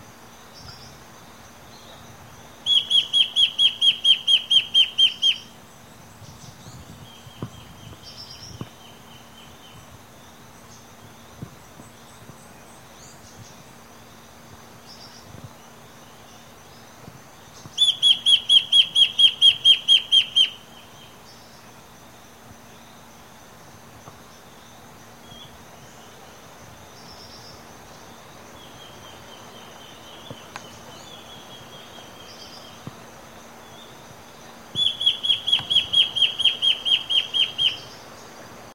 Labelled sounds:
Zeledon's Antbird (Percnostola zeledoni)
- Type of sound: song